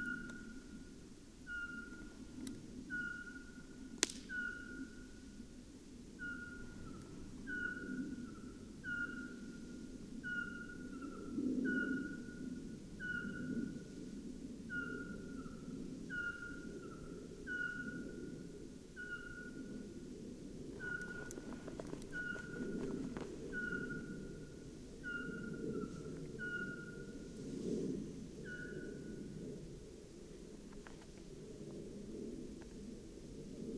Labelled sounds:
Eurasian Pygmy Owl (Glaucidium passerinum)
- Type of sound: song